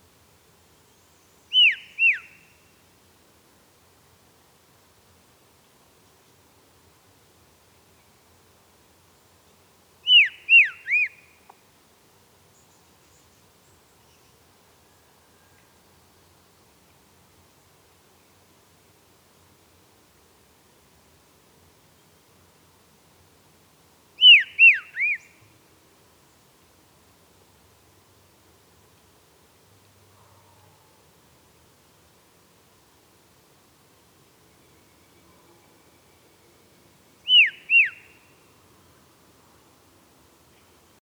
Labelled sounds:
Dusky Robin (Melanodryas vittata)
- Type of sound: song